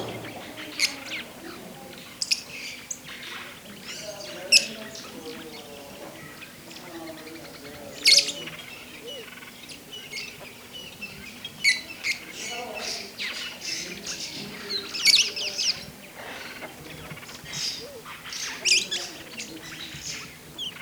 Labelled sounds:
Grey-capped Social Weaver (Pseudonigrita arnaudi)
- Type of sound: call, song
- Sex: female, male
- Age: adult
- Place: Kimana, Loitokitok, Kajiado County, Kenya
- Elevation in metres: 1200
- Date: 2023-06-18 07:00